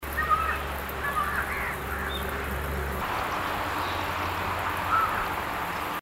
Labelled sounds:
House Crow (Corvus splendens)
- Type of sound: call
- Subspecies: zugmayeri
- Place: Sultanpur Bird Sanctuary, India
- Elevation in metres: 220
- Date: 2012-11-02 15:00